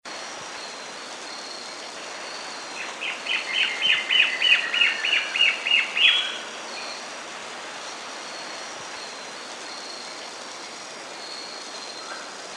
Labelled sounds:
Silvery-flanked Antwren (Myrmotherula luctuosa)
- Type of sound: song
- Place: Estação Ecológica de Murici, Murici, Alagoas, Brazil
- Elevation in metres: 580
- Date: 2002-10-10 04:55
- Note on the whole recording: DCB 428-1e